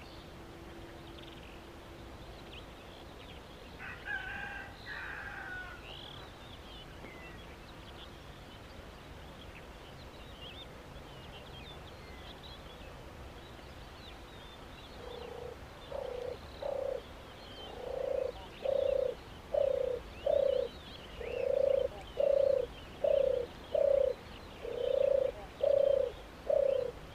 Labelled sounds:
European Turtle Dove (Streptopelia turtur)
- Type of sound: song